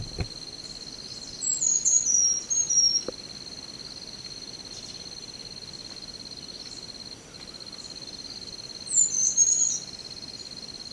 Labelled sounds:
Small Niltava (Niltava macgrigoriae)
- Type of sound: song
- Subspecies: macgrigoriae
- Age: adult
- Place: 老虎跳自然保护区-弄长线(Laofutiao Natural Reserve), Baise, Guangxi, China
- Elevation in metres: 1100
- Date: 2022-07-31 8:00